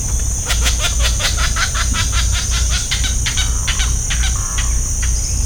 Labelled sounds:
Wattled Jacana (Jacana jacana)
- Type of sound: song
- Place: Ammo Ponds near Pipeline Road, Gamboa, Panama
- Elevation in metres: 70
- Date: 2017-12-12 06:38